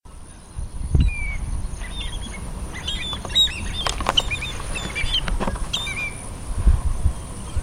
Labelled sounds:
Common Redshank (Tringa totanus)
- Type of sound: call
- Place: Chitrapu, India
- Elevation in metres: 0
- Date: 2012-09-28 17:00